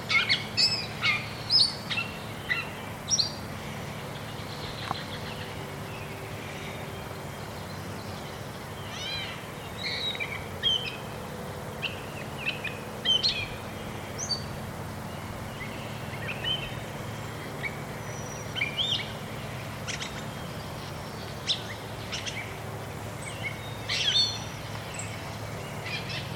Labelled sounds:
Grey Catbird (Dumetella carolinensis)
- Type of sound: song